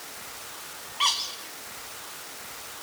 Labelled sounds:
Common Moorhen (Gallinula chloropus)
- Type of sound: call
- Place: Jatoli Ghana, Bharatpur, Rajasthan, India
- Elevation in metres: 180
- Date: 1986-02-11 09:45
- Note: One at edge of pond near Shanti Kutir